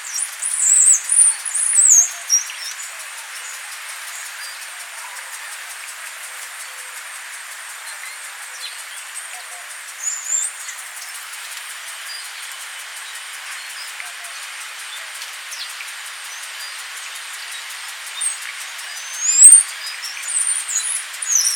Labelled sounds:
Bronzed Cowbird (Molothrus aeneus)